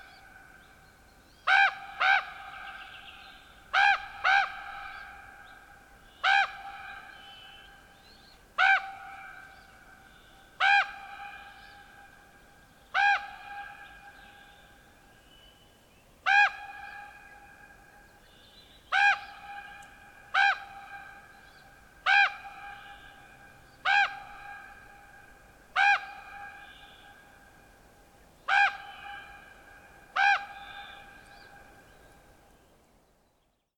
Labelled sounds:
Northern Raven (Corvus corax)
- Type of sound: call